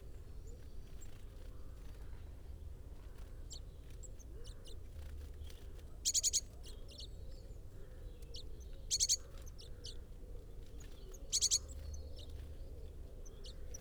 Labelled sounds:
Eurasian Blue Tit (Cyanistes caeruleus)